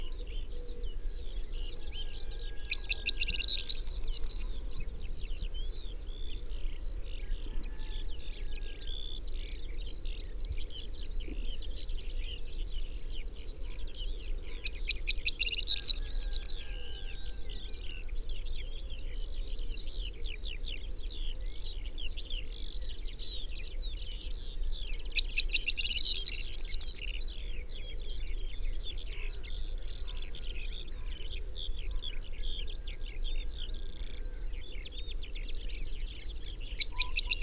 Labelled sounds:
Corn Bunting (Emberiza calandra)
- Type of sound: song
- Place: Ryedale District (near Helperthorpe), North Yorkshire, England, United Kingdom
- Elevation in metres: 80
- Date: 2010-07-04 05:11